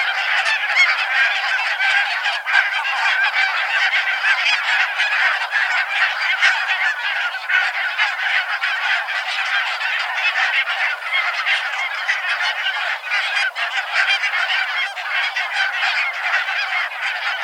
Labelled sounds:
Barnacle Goose (Branta leucopsis)
- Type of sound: flight call